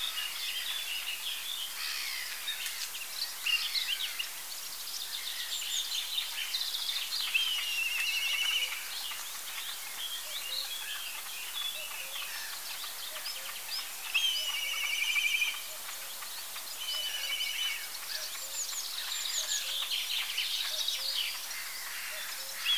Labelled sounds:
Black Kite (Milvus migrans)
- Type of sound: call